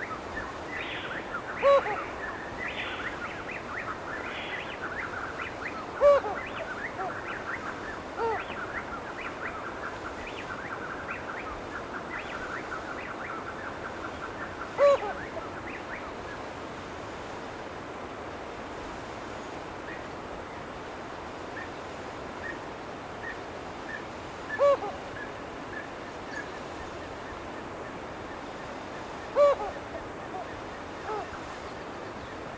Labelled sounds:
Jocotoco Antpitta (Grallaria ridgelyi)